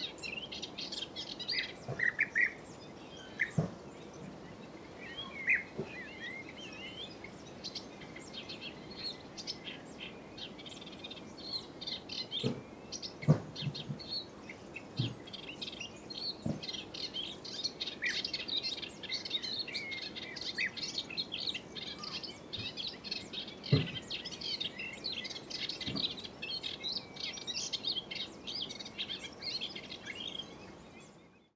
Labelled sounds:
Melodious Warbler (Hippolais polyglotta)
- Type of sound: song